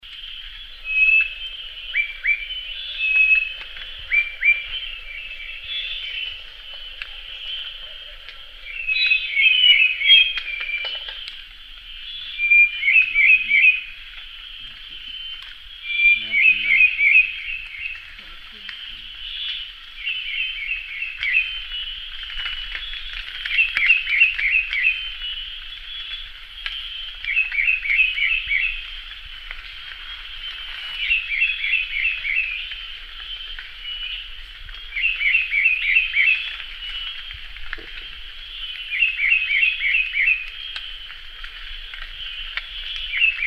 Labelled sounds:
Mountain Mouse-warbler (Origma robusta)
- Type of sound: song
- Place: Rondon Ridge, Mount Hagen, Dei District, Western Highlands Province, Papua New Guinea
- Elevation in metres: 1600
- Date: 2007-06-29 18:12